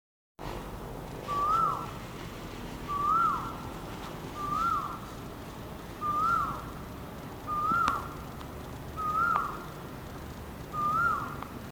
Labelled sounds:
Asian Koel (Eudynamys scolopaceus)
- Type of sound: call
- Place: Pyin Oo Lwin, Pyin Oo Lwin, Mandalay Region, Myanmar
- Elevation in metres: 1100
- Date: 2016-04-05 15:37